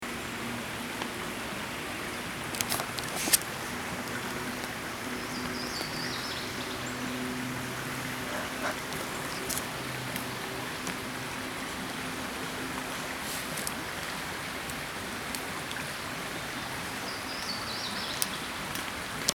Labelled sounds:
Louisiana Waterthrush (Parkesia motacilla)
- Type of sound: song
- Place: Concord, Middlesex County, Massachusetts, United States
- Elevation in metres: 60
- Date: 2014-04-20 08:15
- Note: no significant modification. habitat usual for this species: wide, flowing stream in deciduous woods. Canopy primarily Yellow Birch (60%), ash spp., northern red oak